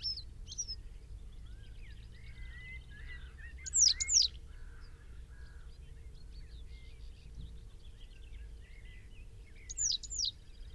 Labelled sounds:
Western Yellow Wagtail (Motacilla flava)
- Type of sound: call